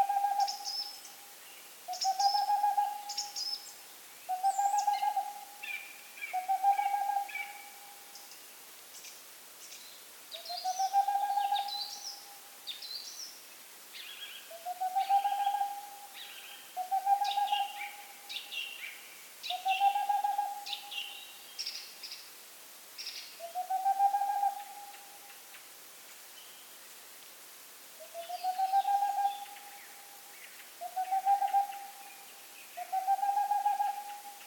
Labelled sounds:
Boreal Owl (Aegolius funereus)
- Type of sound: song